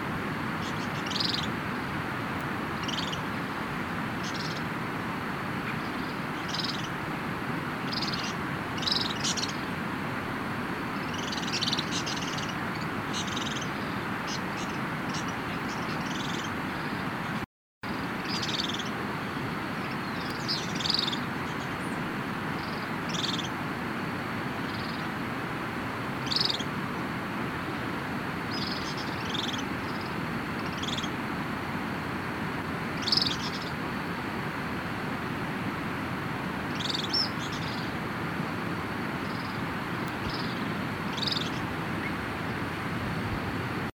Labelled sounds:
Coopmans's Elaenia (Elaenia brachyptera)
- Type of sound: call